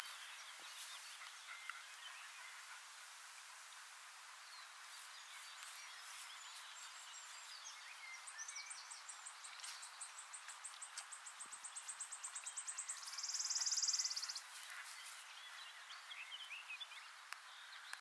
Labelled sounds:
Wood Warbler (Phylloscopus sibilatrix)
- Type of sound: song
- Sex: male
- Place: Great Britain (near Llandyrnog), Flintshire, Wales, United Kingdom
- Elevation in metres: 300
- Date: 2021-05-30 11:00